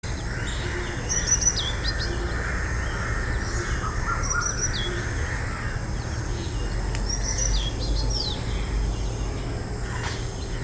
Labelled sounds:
Indian Black-lored Tit (Machlolophus aplonotus)
- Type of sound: song
- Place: Bardez (near Calangute), North Goa, Goa, India
- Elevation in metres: 10
- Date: 2013-12-17 06:00